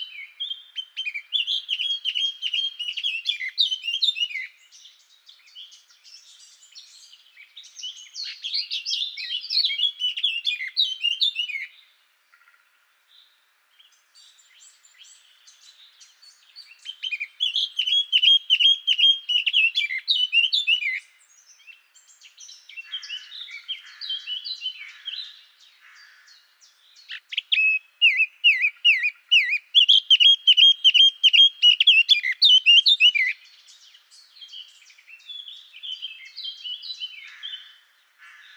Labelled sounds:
Eurasian Blackcap (Sylvia atricapilla)